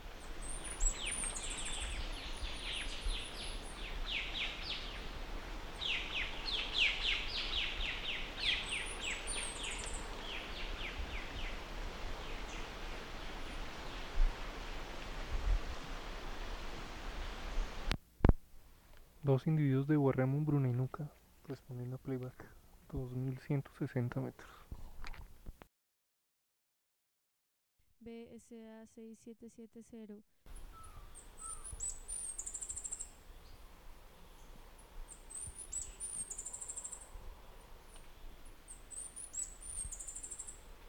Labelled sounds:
Chestnut-capped Brushfinch (Arremon brunneinucha)